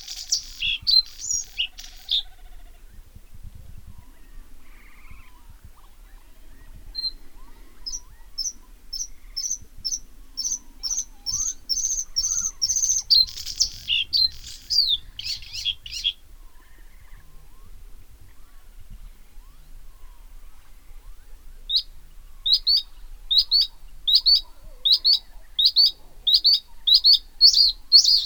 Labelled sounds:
Bluethroat (Luscinia svecica)
- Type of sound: song